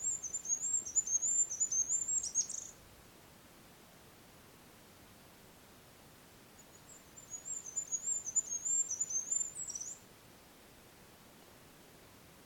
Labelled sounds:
Goldcrest (Regulus regulus)
- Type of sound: song